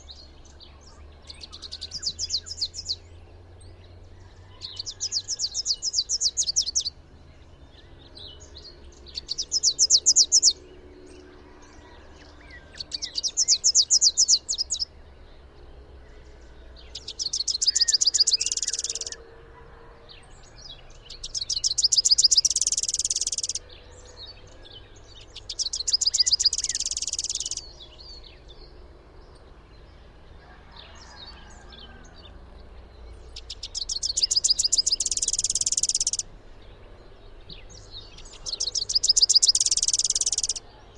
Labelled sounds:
Rufous-capped Warbler (Basileuterus rufifrons)
- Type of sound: song